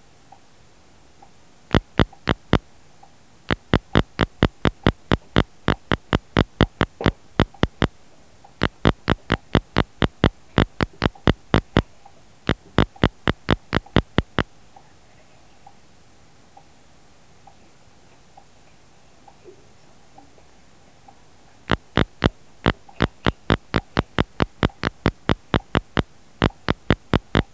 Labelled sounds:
Poecilimon izmirensis
- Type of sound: calling song